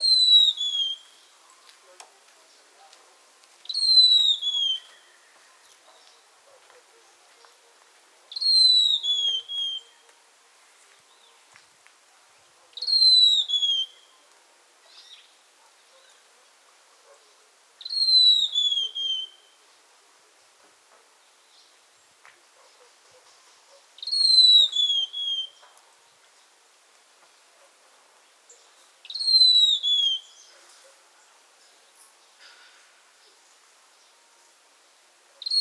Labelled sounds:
Streaked Laughingthrush (Trochalopteron lineatum)
- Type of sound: aberrant, song
- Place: Jungle Lore Birding Lodge, Pangot, Uttarakhand, India
- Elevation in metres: 2000
- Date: 2023-02-15 14:15
- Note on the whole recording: One in garden of Jungle Lore Lodge, Pangot